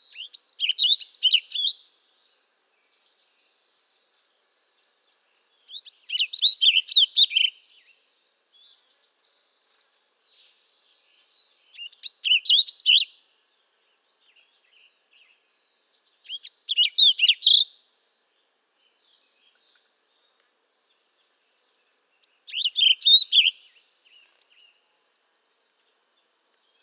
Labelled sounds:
Warbling Vireo (Vireo gilvus)
- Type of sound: song